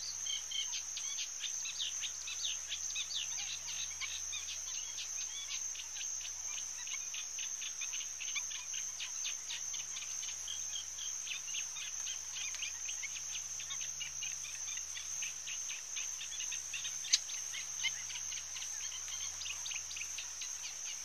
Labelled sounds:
Eurasian Reed Warbler (Acrocephalus scirpaceus)